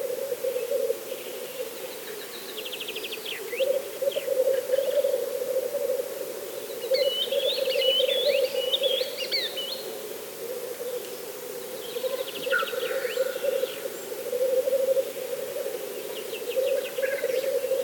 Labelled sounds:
Black Grouse (Lyrurus tetrix)
- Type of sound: song